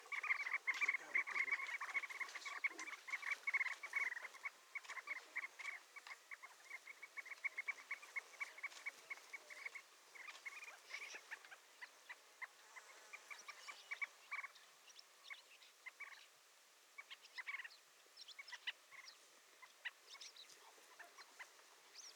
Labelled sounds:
Pallas's Sandgrouse (Syrrhaptes paradoxus)
- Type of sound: flight call
- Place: Durgun, Khovd, Mongolia
- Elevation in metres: 1200
- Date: 2022-09-03 09:00